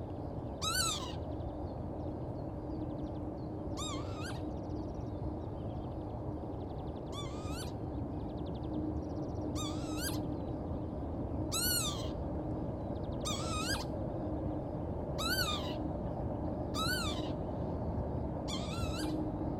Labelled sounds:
Northern Lapwing (Vanellus vanellus)
- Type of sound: flight call
- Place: Mykolaivs'kyi district, Lviv Oblast, Ukraine
- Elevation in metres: 240
- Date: 2023-06-08 19:00